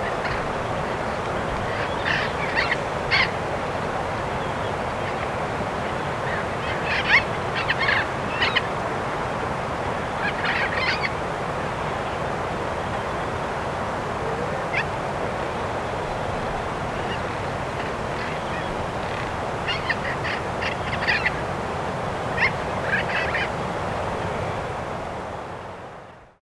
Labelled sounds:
Yellow-eared Parrot (Ognorhynchus icterotis)
- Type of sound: call